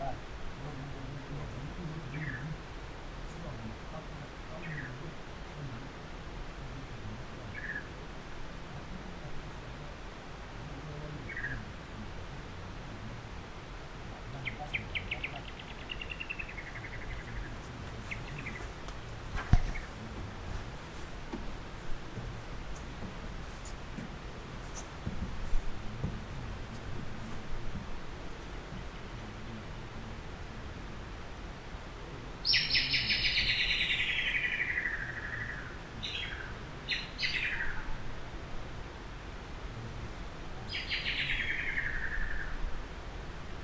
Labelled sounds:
Rwenzori Turaco (Gallirex johnstoni)
- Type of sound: song